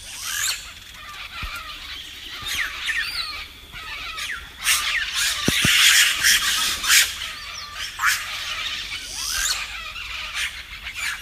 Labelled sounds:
Red-rumped Cacique (Cacicus haemorrhous)
- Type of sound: call